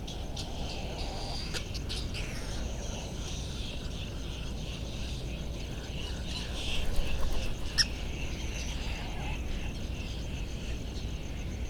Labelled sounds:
Bonin Petrel (Pterodroma hypoleuca)